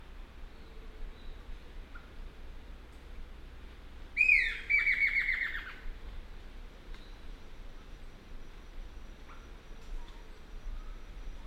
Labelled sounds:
Buff-throated Woodcreeper (Xiphorhynchus guttatus)
- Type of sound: call
- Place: La Habana, El Cutal, Beni dept., Bolivia
- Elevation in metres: 150
- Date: 2021-08-11 07:36
- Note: A call which we regular hear but never were able to be sure which species produces it. I expect Buff-throated Woodcreeper (Xiphorhynchus guttatus) but I am not sure. Who can help us?